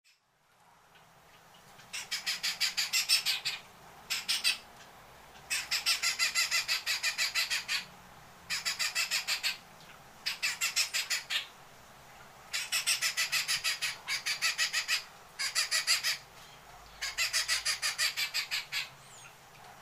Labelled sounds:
Rufous-backed Wren (Campylorhynchus capistratus)
- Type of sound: song
- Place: Mejicanos, San Salvador, San Salvador, El Salvador
- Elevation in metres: 750
- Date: 2016-08-01 10:30